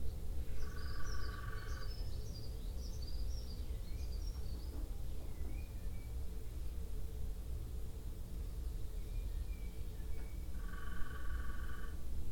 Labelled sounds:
Lesser Spotted Woodpecker (Dryobates minor)
- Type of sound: drumming